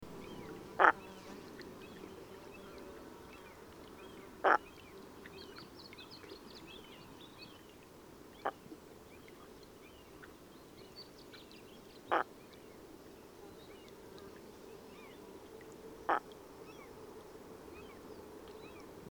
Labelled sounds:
Common Merganser (Mergus merganser)
- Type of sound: anxiety call, call
- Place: Granvik, Karlsborg Västra götaland, Sweden
- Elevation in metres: 100
- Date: 2011-07-26 07:46